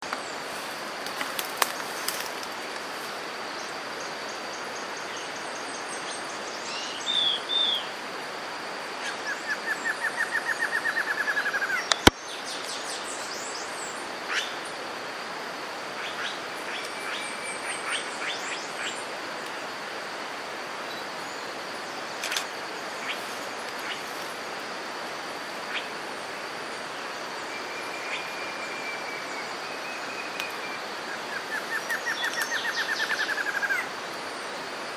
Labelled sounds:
Chestnut-backed Antshrike (Thamnophilus palliatus)
- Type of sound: song
- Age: adult
- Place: Boa Nova, Bahia, Brazil
- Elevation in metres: 750
- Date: 2013-10-26 07:00